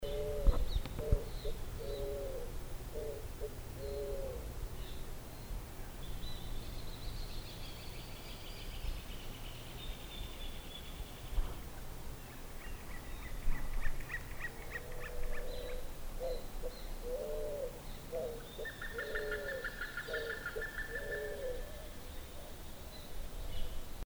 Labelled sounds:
Spot-winged Pigeon (Patagioenas maculosa)
- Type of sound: song
- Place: Campo Avalos, Casco Cambai, Monte Caseros, Corrientes, Argentina
- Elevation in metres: 80
- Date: 2010-08-18